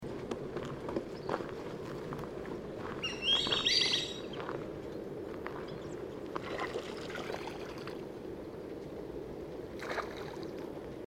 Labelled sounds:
Black-bellied Whistling Duck (Dendrocygna autumnalis)
- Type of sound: call
- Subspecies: autumnalis
- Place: Bright Hall, Saint Lucy, Barbados
- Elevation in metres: 40
- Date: 2019-08-25 12:00
- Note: a single bird calling